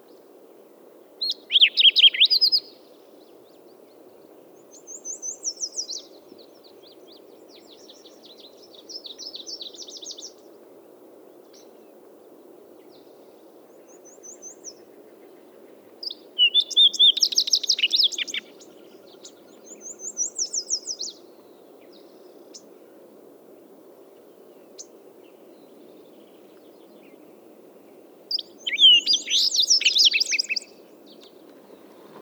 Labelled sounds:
Thick-billed Fox Sparrow (Passerella megarhyncha)
- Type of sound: song